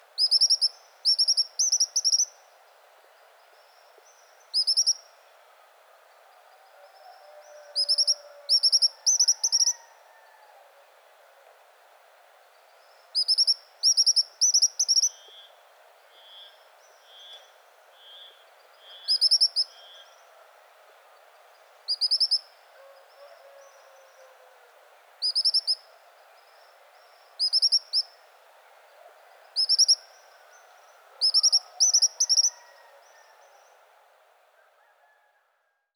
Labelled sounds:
Tropical Kingbird (Tyrannus melancholicus)
- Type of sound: dawn song
- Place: Mindo, Pichincha, Ecuador
- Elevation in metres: 1200
- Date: 2023-01-10 06:00